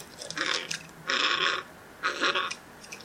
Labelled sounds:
Hooded Crow (Corvus cornix)
- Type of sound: subsong, juvenile grunt
- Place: Berlin-Kreuzberg, Germany
- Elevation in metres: 40
- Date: 2022-08-08 08:34